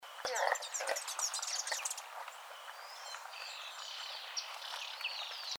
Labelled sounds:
Brown-flanked Tanager (Thlypopsis pectoralis)
- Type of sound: song
- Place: 3 km above Cochabamba, Huanuco, Peru
- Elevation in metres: 3400
- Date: 2010-05-23 12:00